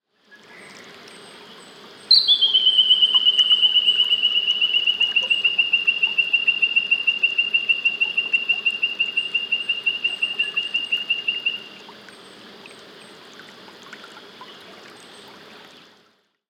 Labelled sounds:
White-throated Treecreeper (Cormobates leucophaea)
- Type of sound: song
- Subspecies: leucophaea
- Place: Coorongooba campground, Wollemi NP, New South Wales, Australia
- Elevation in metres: 280
- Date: 2019-03-04 08:30